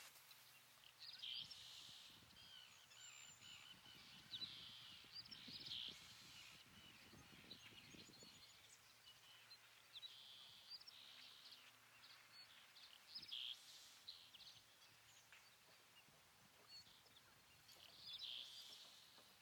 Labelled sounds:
Seaside Sparrow (Ammospiza maritima)
- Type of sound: song
- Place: Madison, New Haven County, Connecticut, United States
- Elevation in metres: 0
- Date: 2019-07-07 19:00